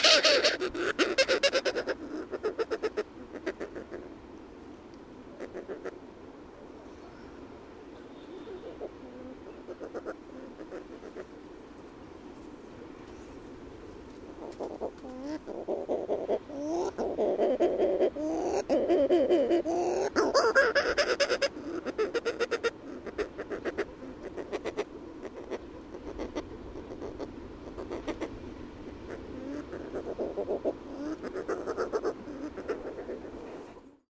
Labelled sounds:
Short-tailed Shearwater (Ardenna tenuirostris)
- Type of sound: call